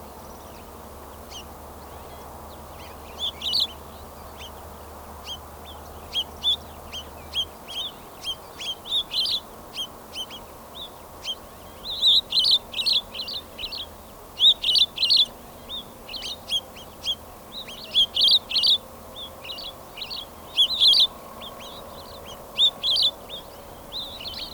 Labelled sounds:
Streaked Rosefinch (Carpodacus rubicilloides)
- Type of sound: call
- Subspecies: rubicilloides
- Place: Golog, Qinghai, China
- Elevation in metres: 4300
- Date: 2013-06-16 06:00
- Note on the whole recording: Approximate location, between Wengquan and Yushu, habitat: flat open valley with bushland. One ad male and 5-6 femalish/young birds seen down to 7 m